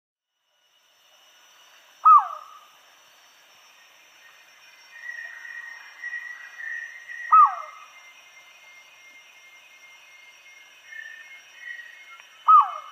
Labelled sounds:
Malayan Banded Pitta (Hydrornis irena)
- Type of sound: song
- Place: Jenut Muda trail. Taman Negara, Pahang, Malaysia
- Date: 2014-05-30 10:00